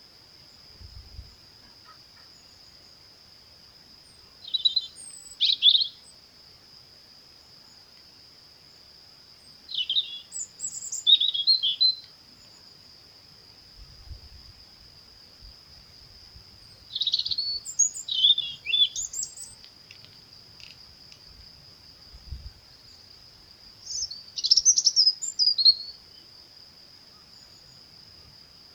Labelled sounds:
European Robin (Erithacus rubecula)
- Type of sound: song